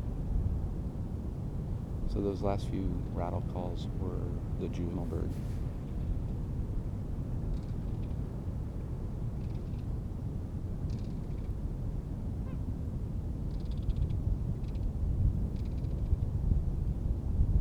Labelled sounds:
Belted Kingfisher (Megaceryle alcyon)